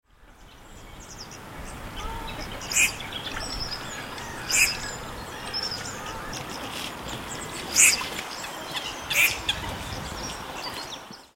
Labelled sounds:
Red-crested Pochard (Netta rufina)
- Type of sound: Calls of a drake
- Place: Regents Park, Greater London, United Kingdom
- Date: 2010-02-07 09:20
- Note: A free-flying breeding population exists here originating from feral birds